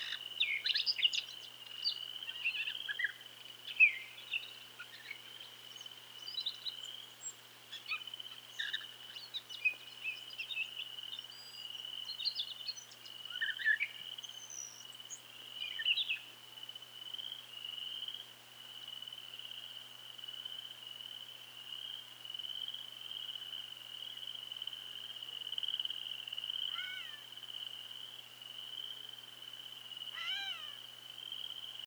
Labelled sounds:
Grey Catbird (Dumetella carolinensis)